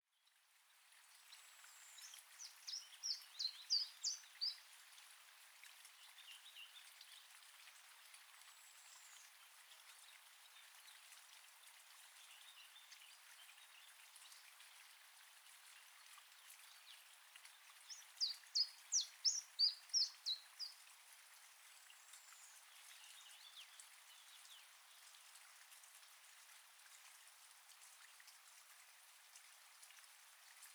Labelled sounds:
Mountain Chiffchaff (Phylloscopus sindianus)
- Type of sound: subsong
- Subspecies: sindianus
- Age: adult
- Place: Vodzh, Shughnon, Gorno-Badakhshan Autonomous Province, Tajikistan
- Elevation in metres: 2600
- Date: 2022-06-17 09:00